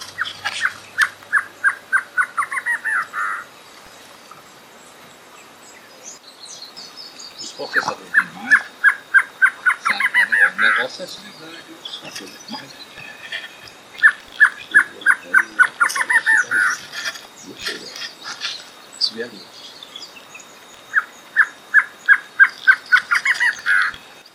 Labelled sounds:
Silvery-cheeked Antshrike (Sakesphorus cristatus)
- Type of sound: song
- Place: Sítio Pau Preto, Potengi-CE, Ceará, Brazil
- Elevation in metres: 550
- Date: 2019-01-05 16:02